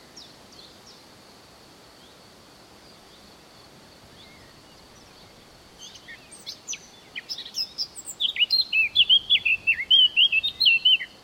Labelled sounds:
Eurasian Blackcap (Sylvia atricapilla)
- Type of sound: song